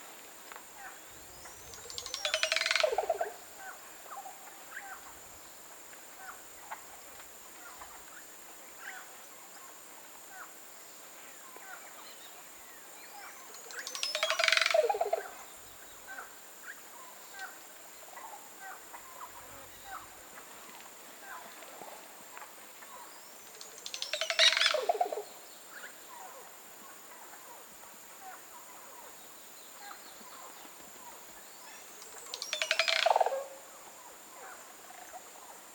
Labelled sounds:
Olive Oropendola (Psarocolius bifasciatus)
- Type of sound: call, song
- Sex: male
- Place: San Joaquin (near Puerto Ustarez), Mamore, Departamento del Beni, Bolivia
- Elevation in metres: 140
- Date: 2022-04-22 16:26
- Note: Song of male Olive Oropendola and calls during evening migrating Olive Oropendola of which are about 5% Crested Oropendolas